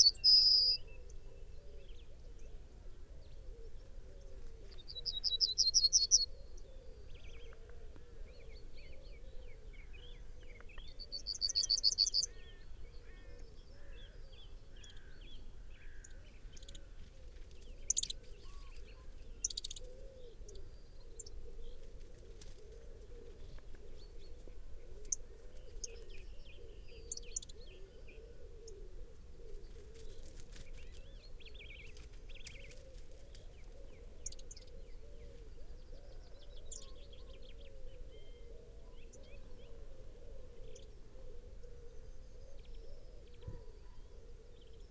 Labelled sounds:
Yellowhammer (Emberiza citrinella)
- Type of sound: song